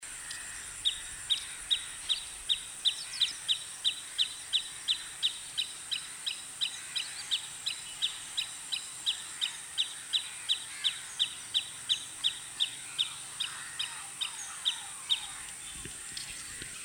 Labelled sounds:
Wood Sandpiper (Tringa glareola)
- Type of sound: alarm call
- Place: Tiswadi (near Santa Cruz), North Goa, Goa, India
- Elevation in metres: 0
- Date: 2016-11-29 09:50